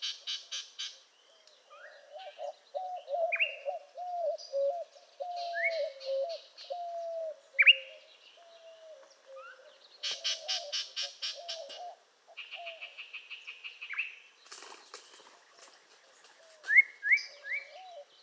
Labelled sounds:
Yellow-breasted Chat (Icteria virens)
- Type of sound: song